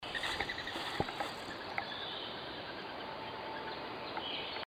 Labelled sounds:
Mourning Dove (Zenaida macroura)
- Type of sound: flight wings
- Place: Cranberry Lake Park, Oakland County, Michigan, United States
- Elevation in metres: 300
- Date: 2016-05-12 09:00
- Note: Editing: Clean above 5kHz, some amplification. Equipment: Olympus WS-822 digital recorder with Audio-technica ATR 6550 shotgun